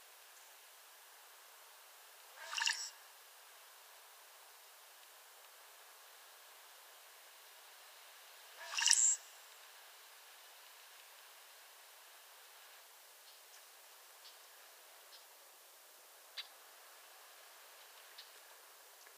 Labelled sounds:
Brewer's Blackbird (Euphagus cyanocephalus)